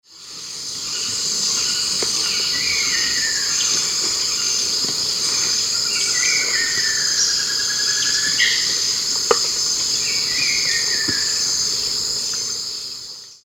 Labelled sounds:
Greyish Mourner (Rhytipterna simplex)
- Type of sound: song
- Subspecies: frederici
- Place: Napo: ‘Yachana Lodge’, 17 km SE of Loreto, left bank of Río Napo, Ecuador
- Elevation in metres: 300
- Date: 1996-09-11 09:30